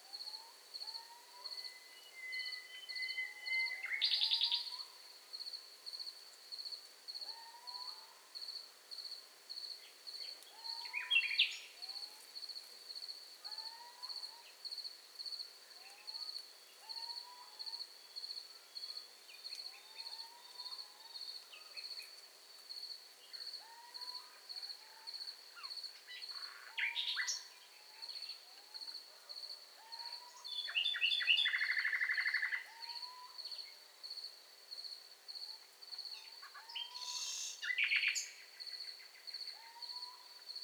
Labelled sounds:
Common Nightingale (Luscinia megarhynchos)